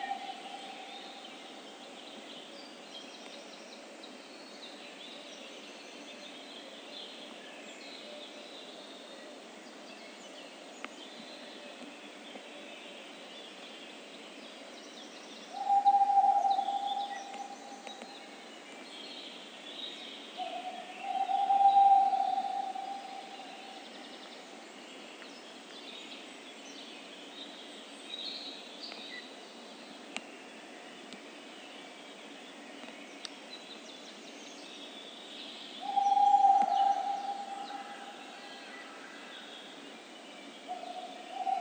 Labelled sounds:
Tawny Owl (Strix aluco)
- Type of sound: song